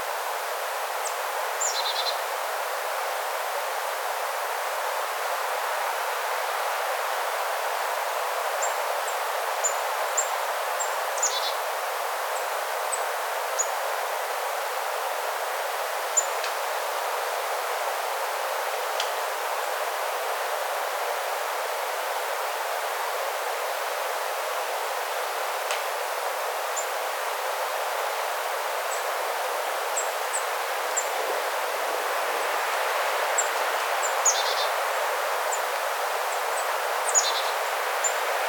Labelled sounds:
Carolina Chickadee (Poecile carolinensis)
- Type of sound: call